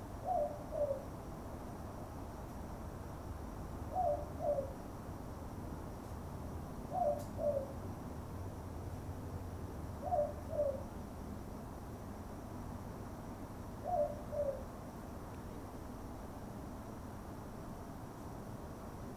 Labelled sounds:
Australian Boobook (Ninox boobook)
- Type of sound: call